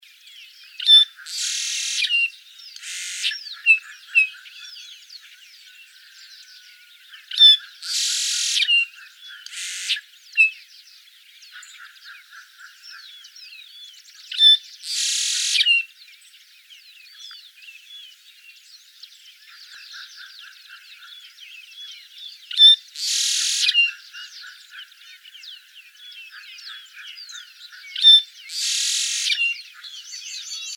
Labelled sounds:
Mourning Sierra Finch (Rhopospina fruticeti)
- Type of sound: song
- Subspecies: fruticeti
- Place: Yavi, Jujuy, Argentina
- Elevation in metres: 3460
- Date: 2006-12-08 06:30
- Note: Male. A very loud and annoying dog tried to ruin the recording, but I managed to filter the worst of it out